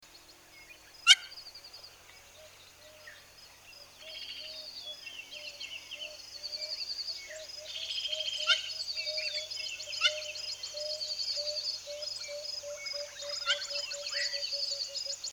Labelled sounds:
Hamerkop (Scopus umbretta)
- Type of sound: flight call
- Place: North Swaka Forest Reserve, Mkushi, Central Province, Zambia
- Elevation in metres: 1200
- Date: 2023-12-17